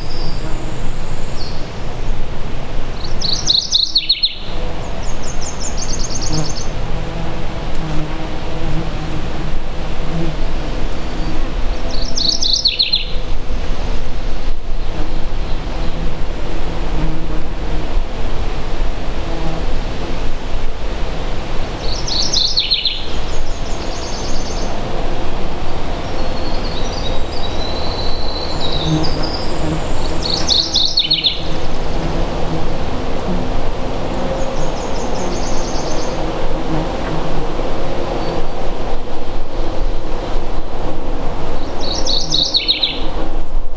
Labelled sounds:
Mourning Warbler (Geothlypis philadelphia)
- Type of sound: song